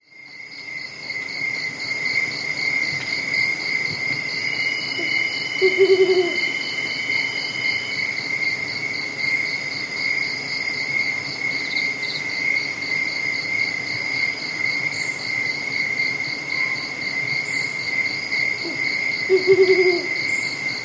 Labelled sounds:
Brown Wood Owl (Strix leptogrammica)
- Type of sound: song
- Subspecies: maingayi
- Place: Bentong, Bentong, Pahang, Malaysia
- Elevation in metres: 900
- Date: 2019-07-26 06:30